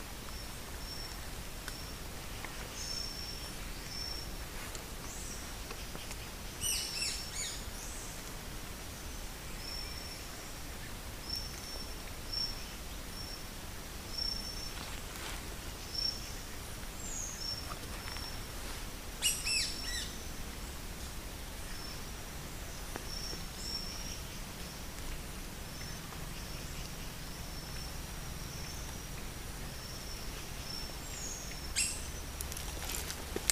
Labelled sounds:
East Amazonian Fire-eye (Pyriglena leuconota)
- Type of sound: call